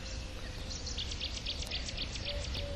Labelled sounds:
Cetti's Warbler (Cettia cetti)
- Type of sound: song
- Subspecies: orientalis
- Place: Hula Valley Nature Preserve, HaZafon, Israel
- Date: 2011-04-20 9:00
- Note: Single song